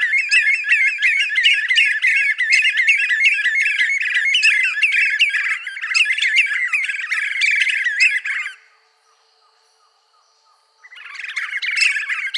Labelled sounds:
Black-fronted Nunbird (Monasa nigrifrons)
- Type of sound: song